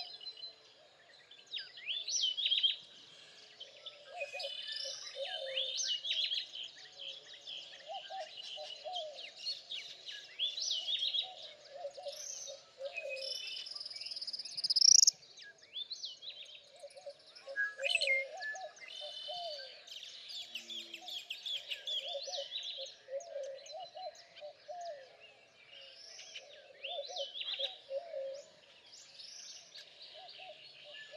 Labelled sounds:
Happy Wren (Pheugopedius felix)
- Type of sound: song